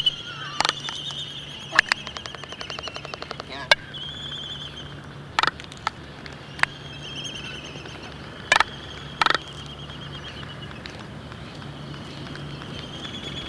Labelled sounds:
Laysan Albatross (Phoebastria immutabilis)